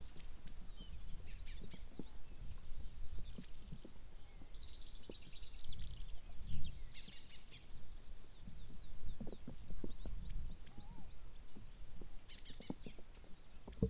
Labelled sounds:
Grey Wagtail (Motacilla cinerea)
- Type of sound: call, flight call
- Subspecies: patriciae
- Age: adult
- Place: Caldeira de Guilherme Moniz, Angra do Heroísmo, Azores, Portugal
- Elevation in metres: 480
- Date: 2023-04-12 19:29